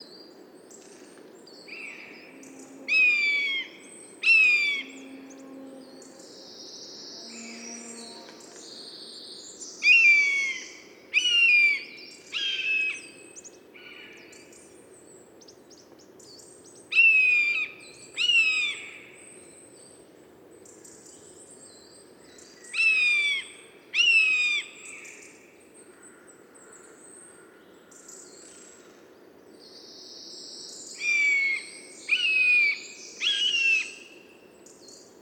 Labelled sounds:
Common Buzzard (Buteo buteo)
- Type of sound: begging call
- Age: juvenile
- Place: Northumberland, England, United Kingdom
- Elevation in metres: 200
- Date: 2013-07-21 07:30
- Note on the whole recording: begging call fledged young perched, distant adult call